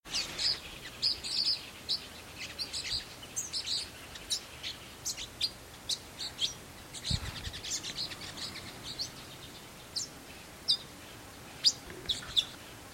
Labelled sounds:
Bronze Mannikin (Spermestes cucullata)
- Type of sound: call
- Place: Grahamstown, Western District, Eastern Cape, South Africa
- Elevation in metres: 600
- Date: 2016-05-04 08:00
- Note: A small flock of bird seen sunning themselves in a tree in the early morning near a seed feeder in the garden